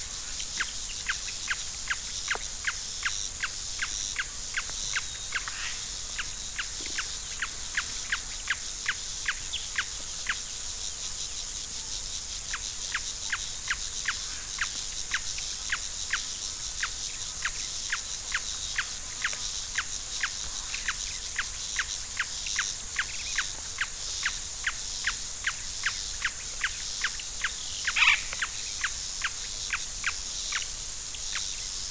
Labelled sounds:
Black-bellied Antwren (Formicivora melanogaster)